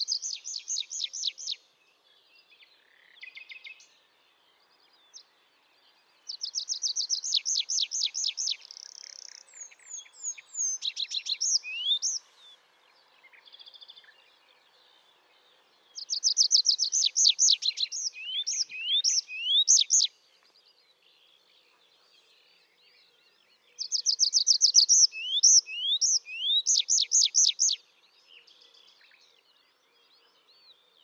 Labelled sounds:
Tree Pipit (Anthus trivialis)
- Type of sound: song